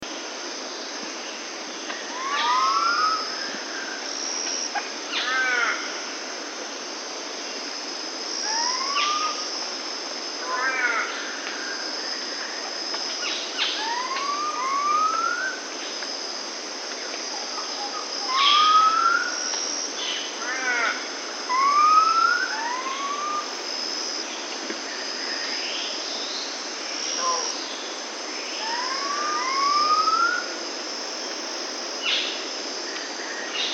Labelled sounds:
Numfor Paradise Kingfisher (Tanysiptera carolinae)
- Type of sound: call
- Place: Numfor island Indonesia, Indonesia
- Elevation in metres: 50
- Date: 2013-07-17 15:17
- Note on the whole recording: Two birds, probably a pair, giving similar calls from the understory